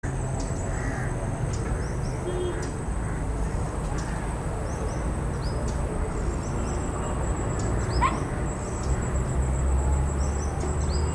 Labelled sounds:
Vigors's Sunbird (Aethopyga vigorsii)
- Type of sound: call, flight call
- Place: Bardez (near Calangute), North Goa, Goa, India
- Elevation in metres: 10
- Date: 2014-11-15 14:30